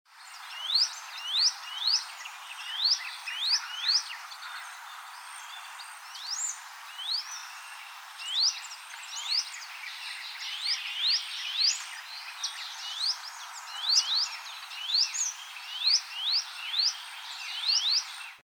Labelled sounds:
Grey-chinned Sunbird (Anthreptes tephrolaemus)
- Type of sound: call
- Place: Rondo Retreat (Lower garden), Kakamega Forest, Kenya
- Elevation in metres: 1600
- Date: 2017-12-04 14:00